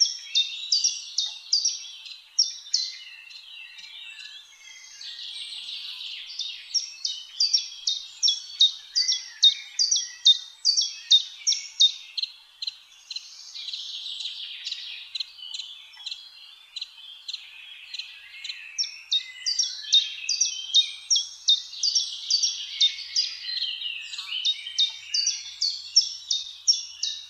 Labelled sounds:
Common Chiffchaff (Phylloscopus collybita)
- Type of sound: song